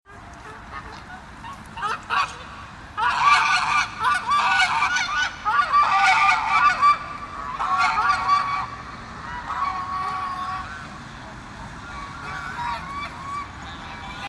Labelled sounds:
Swan Goose (Anser cygnoides)
- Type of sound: call
- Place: Genneper Parken, Eindhoven, Noord-Brabant, Netherlands
- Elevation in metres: 20
- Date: 2019-04-17 16:14
- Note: Hybrid Swan Goose (Anser cygnoides) with Domestic geese (Anser anser domesticus)